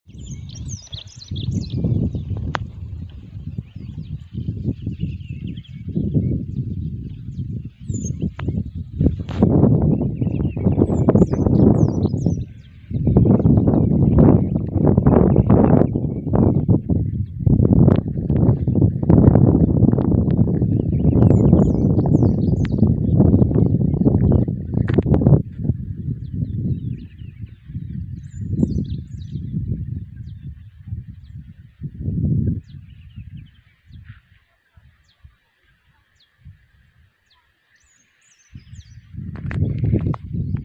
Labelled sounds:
Foxy Lark (Calendulauda alopex)
- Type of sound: call
- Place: Mandegee farm, oloitoktok, Kenya
- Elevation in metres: 1500
- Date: 2020-12-06 11:50